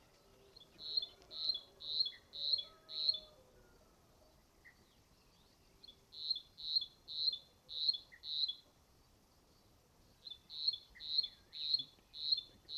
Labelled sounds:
Russet Bush Warbler (Locustella mandelli)
- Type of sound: call